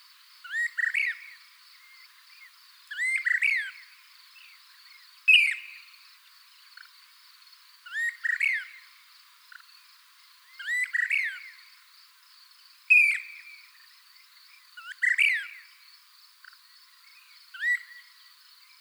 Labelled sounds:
Brown-crested Flycatcher (Myiarchus tyrannulus)
- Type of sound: dawn song